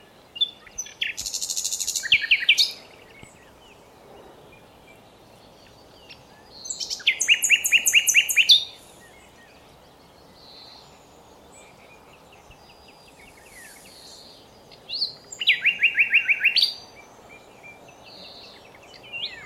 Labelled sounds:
Common Nightingale (Luscinia megarhynchos)
- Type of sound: song